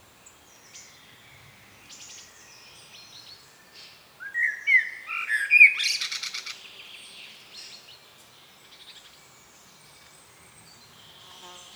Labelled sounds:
Common Blackbird (Turdus merula)
- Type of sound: song